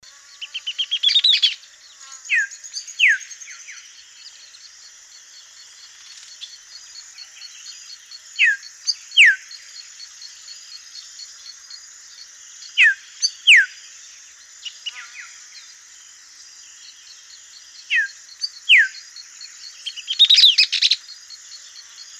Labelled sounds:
Mouse-colored Tyrannulet (Phaeomyias murina)
- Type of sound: song
- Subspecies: wagae
- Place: fields S of Peperpot plantation, Meerzorg, Commewijne, Suriname
- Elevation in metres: 10
- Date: 2019-08-08 07:39